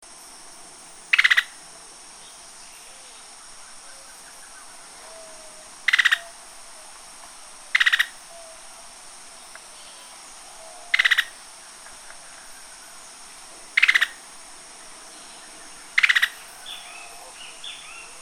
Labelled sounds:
Rusty-fronted Tody-Flycatcher (Poecilotriccus latirostris)
- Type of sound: song
- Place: Arealva, São Paulo, Brazil
- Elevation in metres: 440
- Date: 2017-01-30 07:00